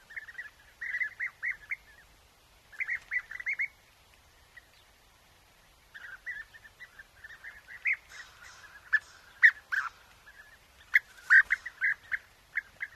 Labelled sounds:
European Bee-eater (Merops apiaster)